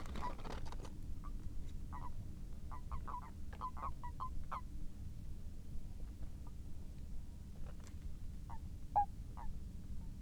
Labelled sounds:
Common Toad (Bufo bufo)
- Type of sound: advertisement call